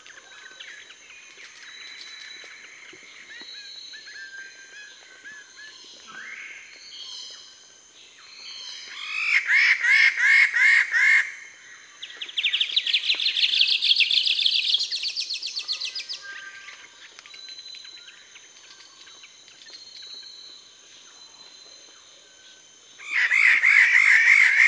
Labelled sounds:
Standardwing (Semioptera wallacii)
- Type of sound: song